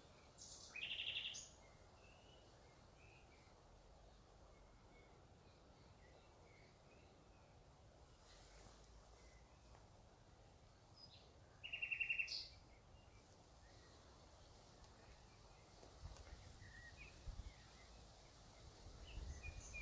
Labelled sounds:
Common Nightingale (Luscinia megarhynchos)
- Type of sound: song